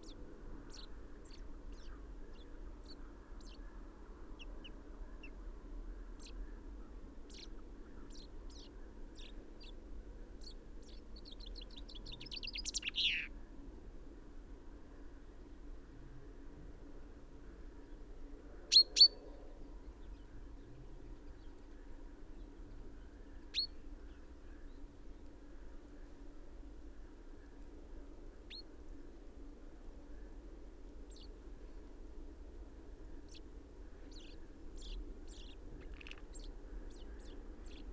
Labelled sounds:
Common Chaffinch (Fringilla coelebs)